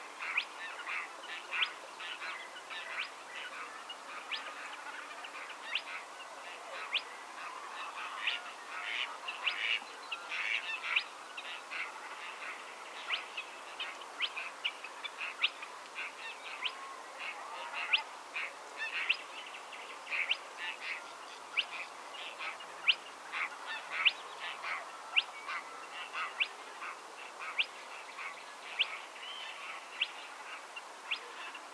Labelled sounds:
Spotted Crake (Porzana porzana)
- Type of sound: song